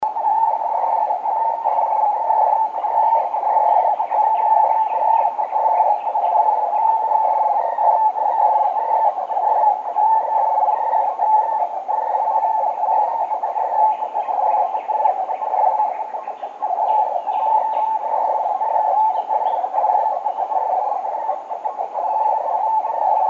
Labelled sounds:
Ross's Turaco (Tauraco rossae)
- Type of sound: song
- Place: Rondo Retreat garden and nearby trail system, Kakamega Forest, Kakamega County, Kenya
- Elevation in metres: 1600
- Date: 2018-11-24 11:20